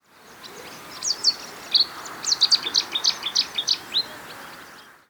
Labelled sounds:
Cetti's Warbler (Cettia cetti)
- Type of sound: song
- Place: Luz de Tavira, Tavira, Faro, Portugal
- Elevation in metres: 0
- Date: 2022-02-10 18:06